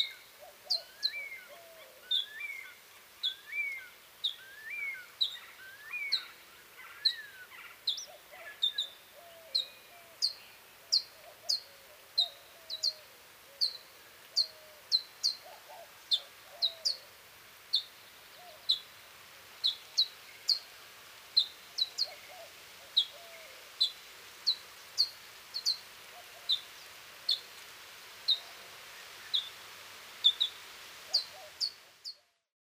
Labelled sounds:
Abert's Towhee (Melozone aberti)
- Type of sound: call